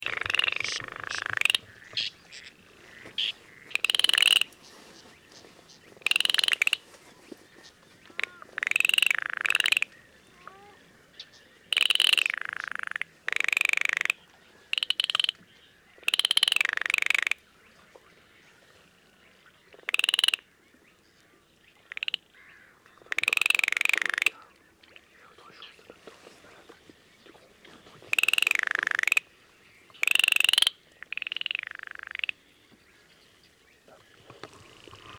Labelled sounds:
Baillon's Crake (Zapornia pusilla)
- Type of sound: song
- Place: Trignac, Loire-Atlantique, Pays de la Loire, France
- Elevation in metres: 0
- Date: 2019-06-09 01:30
- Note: 2 songs (with Whiskered Tern and Coypu in the background)